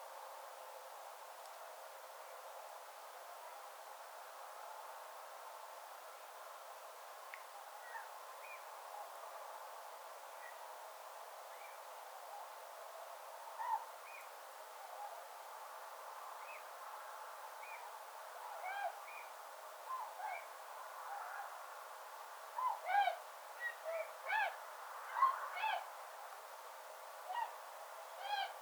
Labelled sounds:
Tundra Swan (Cygnus columbianus)
- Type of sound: flight call, nocturnal flight call
- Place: Havelte, Westerveld, Drenthe, Netherlands
- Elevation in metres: 10
- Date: 2024-02-16 01:47
- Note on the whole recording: Merlin gives this sound as Cygnus columbianus. I do not think it is always easy to distinguish from C. cygnus